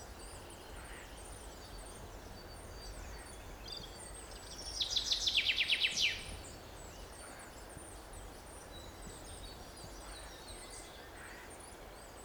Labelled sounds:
Common Chaffinch (Fringilla coelebs)
- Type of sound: song